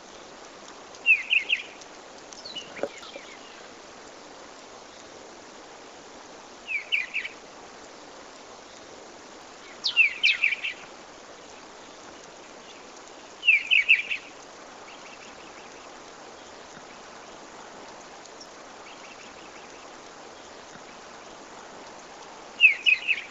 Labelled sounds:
Eastern Bluebird (Sialia sialis)
- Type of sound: song